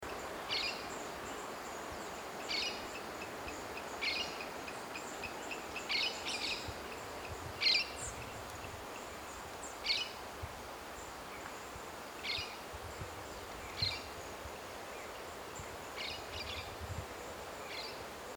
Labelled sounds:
Pileated Parrot (Pionopsitta pileata)
- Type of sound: flight call
- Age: adult
- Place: Paraibuna, São Paulo, Brazil
- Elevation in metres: 800
- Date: 2020-06-09 08:00